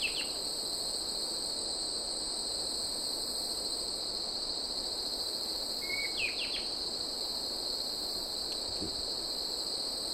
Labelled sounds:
Imeri Warbling Antbird (Hypocnemis flavescens)